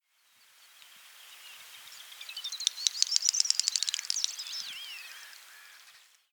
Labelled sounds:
Great Snipe (Gallinago media)
- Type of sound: song
- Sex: male
- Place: Levanger, Nord-Trøndelag, Norway
- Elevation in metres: 550
- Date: 2012-06-12 23:30